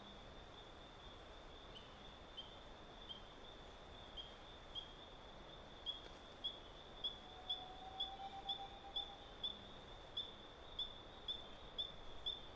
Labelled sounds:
Moustached Antpitta (Grallaria alleni)
- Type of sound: song